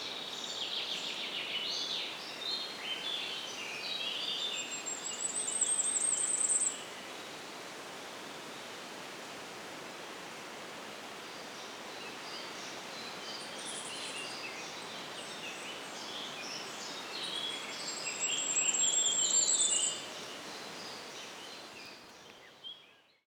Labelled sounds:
Common Firecrest (Regulus ignicapilla)
- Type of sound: song